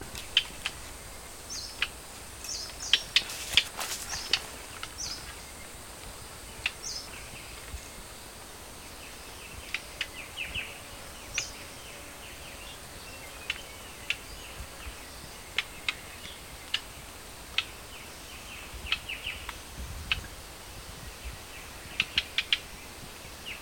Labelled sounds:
White-bellied Redstart (Luscinia phaenicuroides)
- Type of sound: call
- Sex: female
- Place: Doi Lang, Fang District, Chiang Mai, Thailand
- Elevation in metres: 1600
- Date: 2014-02-26 15:30
- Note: Female plumage bird foraging on ground, open evergreen forest slope at 1650m